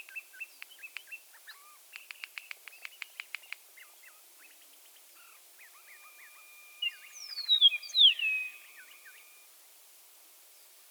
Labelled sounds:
Eastern Meadowlark (Sturnella magna)
- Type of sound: song